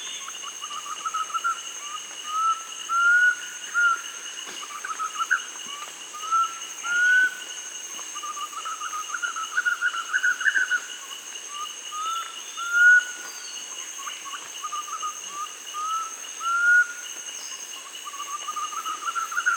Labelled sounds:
Black Cuckoo (Cuculus clamosus)
- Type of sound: song